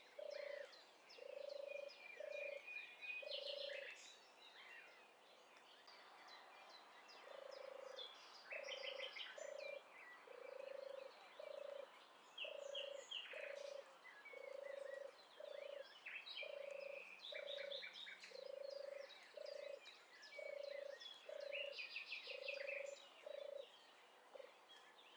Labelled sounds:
European Turtle Dove (Streptopelia turtur)
- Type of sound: song